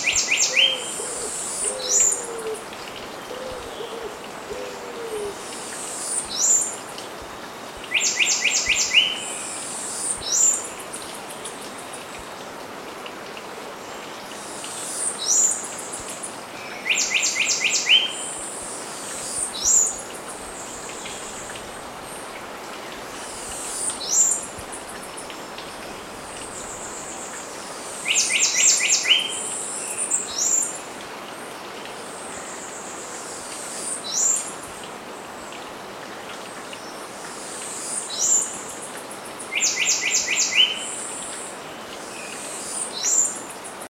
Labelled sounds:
Puerto Rican Bullfinch (Melopyrrha portoricensis)
- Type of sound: song